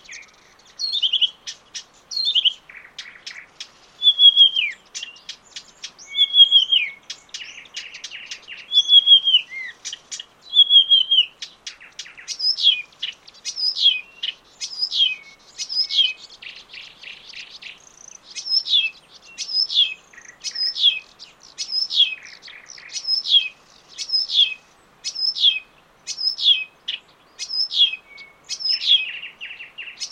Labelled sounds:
Blyth's Reed Warbler (Acrocephalus dumetorum)
- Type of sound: song